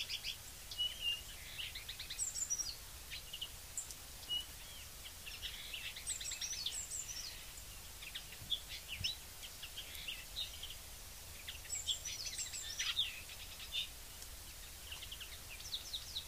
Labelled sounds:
Common Linnet (Linaria cannabina)